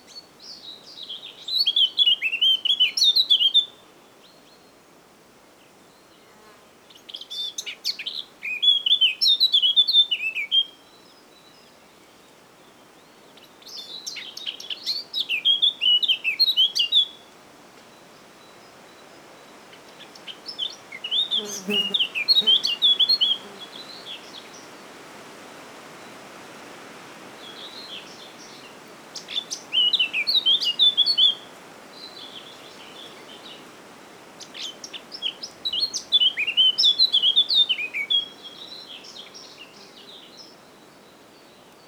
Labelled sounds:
Eurasian Blackcap (Sylvia atricapilla)
- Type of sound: song